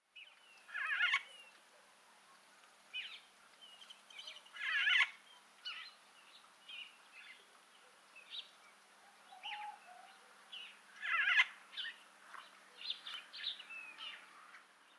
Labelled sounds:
Greater Blue-eared Starling (Lamprotornis chalybaeus)
- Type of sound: call
- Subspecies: chalybaeus
- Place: Foret de Bokhol, Dagana, Senegal
- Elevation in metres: 10
- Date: 2018-01-05 08:45